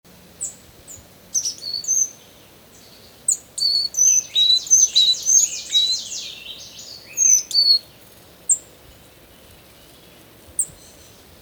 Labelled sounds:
Carolina Chickadee (Poecile carolinensis)
- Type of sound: song
- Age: juvenile
- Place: Gallant, Etowah County, Alabama, United States
- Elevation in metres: 230
- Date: 2019-06-23 11:30
- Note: This male, juvenile, Carolina chickadee flew in near to me (30 ft) about 15ft off ground on pine tree limbs. Stayed long enough to make this recording and flew away